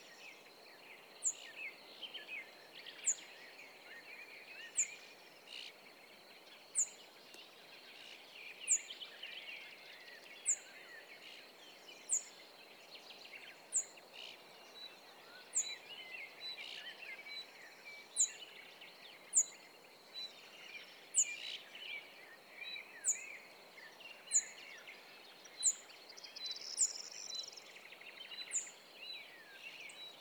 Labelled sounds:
Cirl Bunting (Emberiza cirlus)